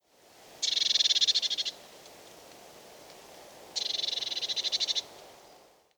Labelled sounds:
Eurasian Blue Tit (Cyanistes caeruleus)
- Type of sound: call
- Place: Cambazli, Silifke, Mersin, Turkey
- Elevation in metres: 950
- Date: 2020-12-22 13:15